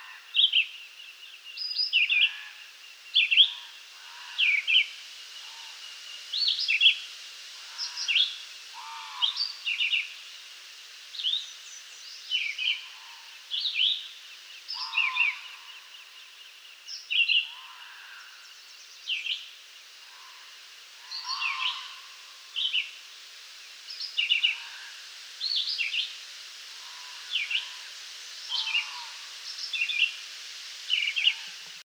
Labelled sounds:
Red-eyed Vireo (Vireo olivaceus)
- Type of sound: song